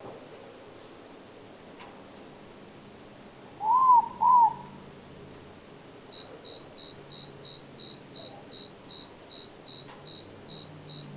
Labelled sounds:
Morepork (Ninox novaeseelandiae)
- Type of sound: call
- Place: Orewa, Auckland, New Zealand
- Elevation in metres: 50
- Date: 2018-12-28 00:30